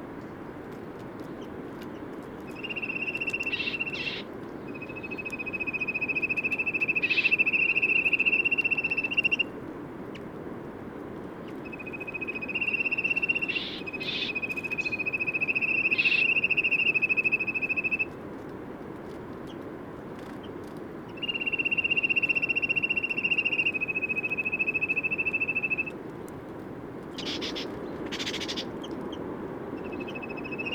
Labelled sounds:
Corsican Nuthatch (Sitta whiteheadi)